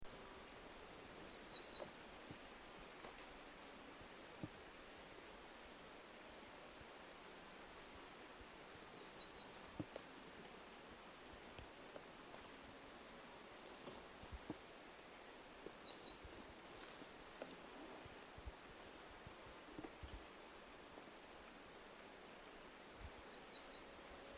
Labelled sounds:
West Mexican Euphonia (Euphonia godmani)
- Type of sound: call
- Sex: female
- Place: Reserva Monte Mojino, Sonora, Mexico
- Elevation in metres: 320
- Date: 2013-12-16 15:30
- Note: Calling from a vine tangle in tropical deciduous forest